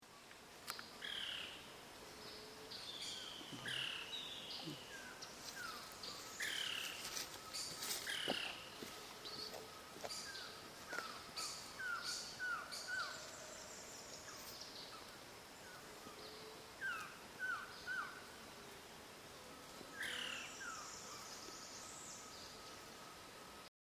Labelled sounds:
Collared Trogon (Trogon collaris)
- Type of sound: call, song
- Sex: male
- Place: Parque Nacional Sierra de Agalta, sector Talgua, Olancho, Honduras
- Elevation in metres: 650
- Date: 2014-02-12 08:00